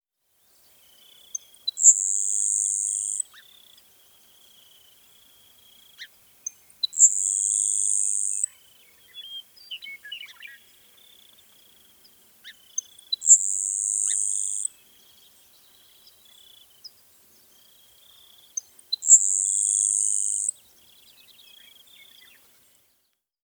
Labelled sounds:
Grasshopper Sparrow (Ammodramus savannarum)
- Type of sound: song
- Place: Proctor Valley Rd, San Diego County, California, United States
- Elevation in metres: 170
- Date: 2024-04-14 06:41